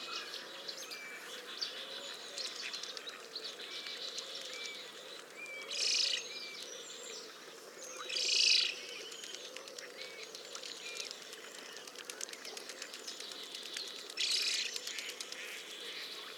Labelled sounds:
Eurasian Spoonbill (Platalea leucorodia)
- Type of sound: call